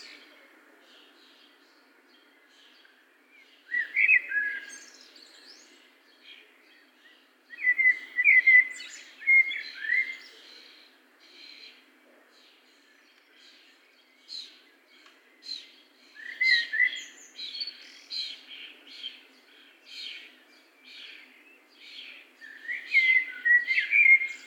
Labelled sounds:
Common Blackbird (Turdus merula)